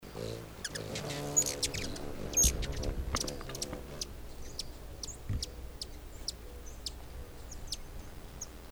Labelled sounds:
Lucifer Sheartail (Calothorax lucifer)
- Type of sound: call
- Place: Portal, Arizona, United States
- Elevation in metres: 1400
- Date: 2013-04-19 16:40
- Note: The Lucifer wing buzz 'takes over' the Black-chined; some of the subsequent calls are probably Lucifer, which I do not know well, but could be Broad-tailed or something else. Adult male